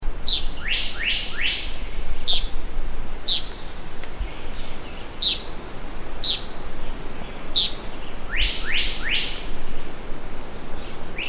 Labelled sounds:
Puerto Rican Tody (Todus mexicanus)
- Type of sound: song
- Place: Cambalache State Forest, Puerto Rico
- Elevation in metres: 30
- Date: 2014-03-03 09:58
- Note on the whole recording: Churt calls (song?) from close individual. Some notes took on a more squeaky character. Perched frequently on branches 4-7m above ground. Silence gap spans less than a minute. Habitat is tropical moist forest